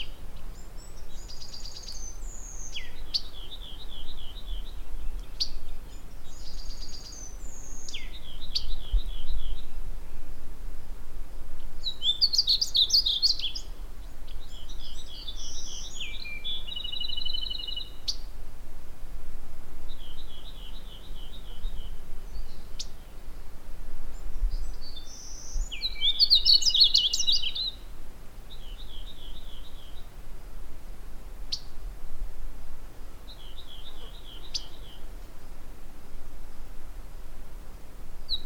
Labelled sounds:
Painted Bunting (Passerina ciris)